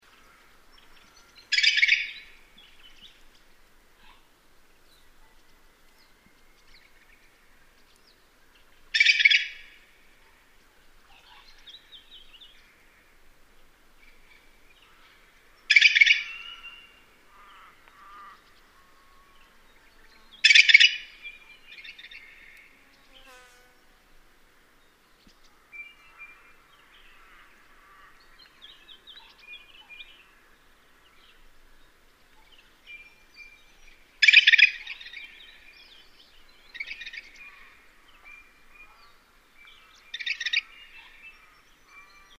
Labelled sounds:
Grey Currawong (Strepera versicolor)
- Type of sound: call
- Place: Missionary Road, North Bruny, Tasmania, Australia
- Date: 2023-11-01 13:00